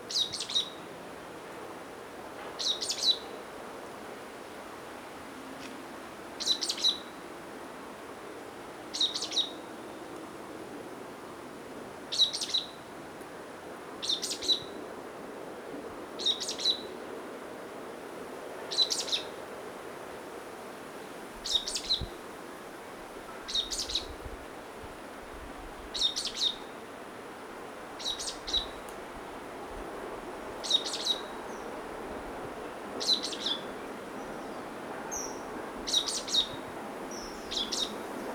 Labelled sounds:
Black Bulbul (Hypsipetes leucocephalus)
- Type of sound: song